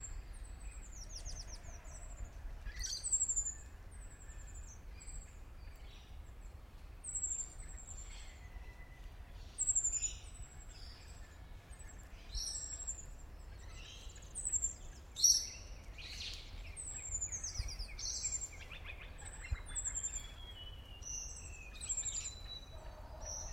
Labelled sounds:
Variegated Fairywren (Malurus lamberti)
- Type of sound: call
- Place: Anstead Bushland Reserve, Australia
- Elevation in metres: 100
- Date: 2011-08-03